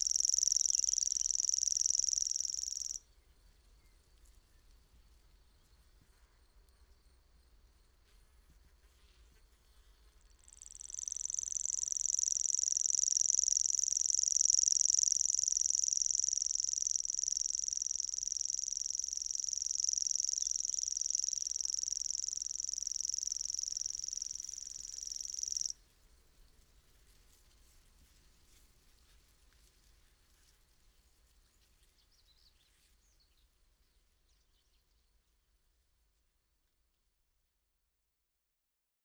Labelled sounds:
Common Grasshopper Warbler (Locustella naevia)
- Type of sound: song